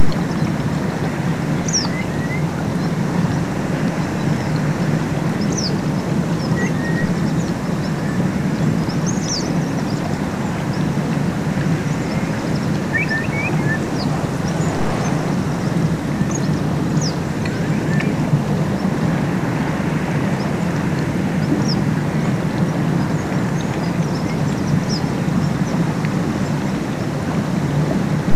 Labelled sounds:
Western Yellow Wagtail (Motacilla flava)
- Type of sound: flight call
- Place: Ireland (near Ballyvoge), Cork, County Cork, Ireland
- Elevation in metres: 50
- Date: 2021-09-10 07:30